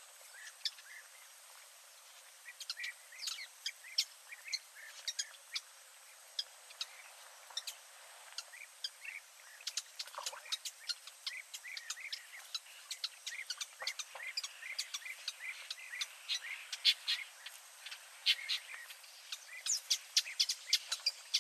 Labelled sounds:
Black-headed Weaver (Ploceus melanocephalus)